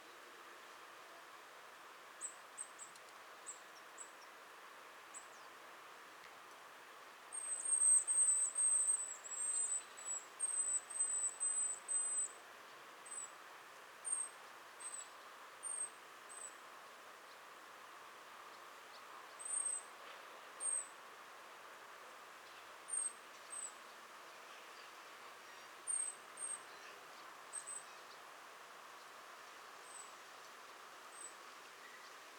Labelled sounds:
Great Tit (Parus major)
- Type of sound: call
- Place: Bodegraven, Bodegraven-Reeuwijk, Zuid-Holland, Netherlands
- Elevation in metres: 0
- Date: 2020-09-30 17:25